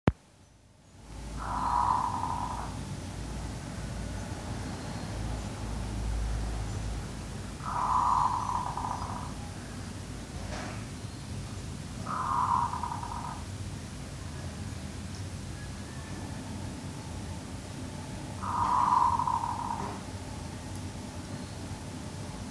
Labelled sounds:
Zebra Dove (Geopelia striata)
- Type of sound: call, investigative
- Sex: female
- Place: Tambon Sai Ma, Amphoe Mueang Nonthaburi, Chang Wat Nonthaburi, Thailand
- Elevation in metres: 10
- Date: 2017-12-28 10:30
- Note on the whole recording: Female bird was investigating the area,looking if this place will be good for nesting or not.Called her partner at the ending